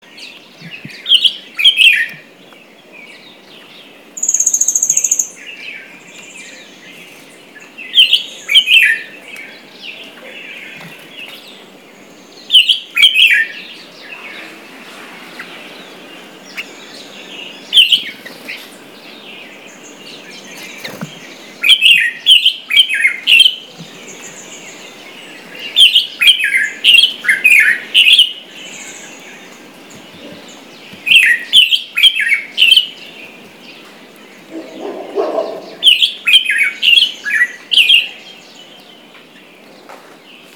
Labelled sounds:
Red-whiskered Bulbul (Pycnonotus jocosus)
- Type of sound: song
- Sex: male
- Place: Curepipe, Plaines Wilhems, Mauritius
- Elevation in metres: 600
- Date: 2014-12-09 08:30